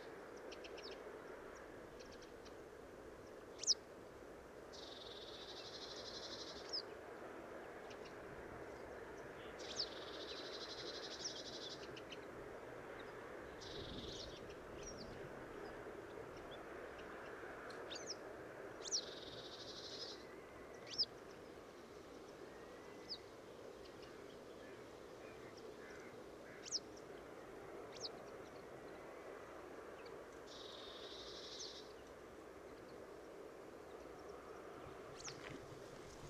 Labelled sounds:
Western Yellow Wagtail (Motacilla flava)
- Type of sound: flight call